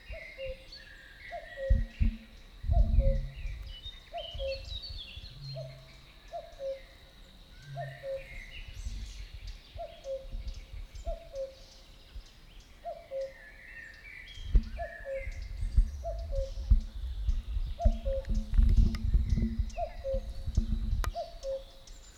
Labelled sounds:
Common Cuckoo (Cuculus canorus)
- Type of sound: song